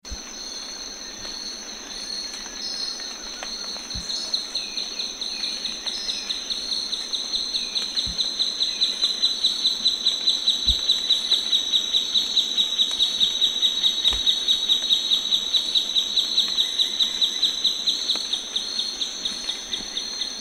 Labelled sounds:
Plain-winged Woodcreeper (Dendrocincla turdina)
- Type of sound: song
- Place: Santa Cruz Cabrália, Bahia, Brazil
- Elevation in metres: 130
- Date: 2011-10-28 06:30
- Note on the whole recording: FNJV 29737 - Acervo Casa da Floresta